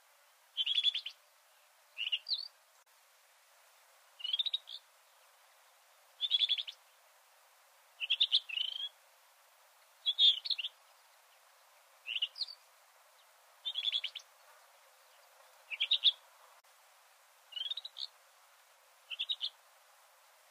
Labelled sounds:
Rufous-tailed Scrub Robin (Cercotrichas galactotes)